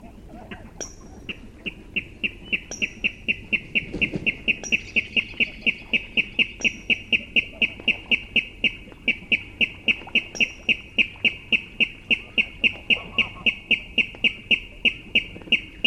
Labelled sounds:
Water Rail (Rallus aquaticus)
- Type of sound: song
- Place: Häcklebergsviken, Trögden, Uppsala län, Sweden
- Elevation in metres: 0
- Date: 2018-04-13 04:34
- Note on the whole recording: SNR 50dB(ISO/ITU) Obs på Artportalen